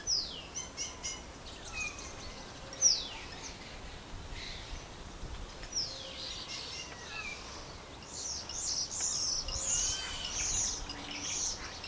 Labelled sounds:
Common Starling (Sturnus vulgaris)